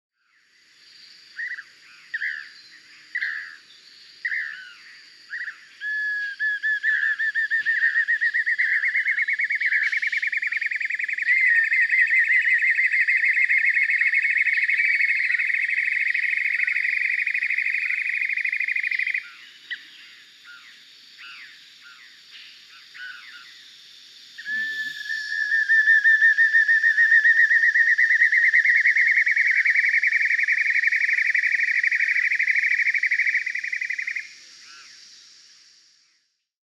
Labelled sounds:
Black-and-yellow Broadbill (Eurylaimus ochromalus)
- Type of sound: song and call
- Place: Taman Negara, Pahang, Malaysia
- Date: 2014-05-30 15:00
- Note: Several birds together in a tree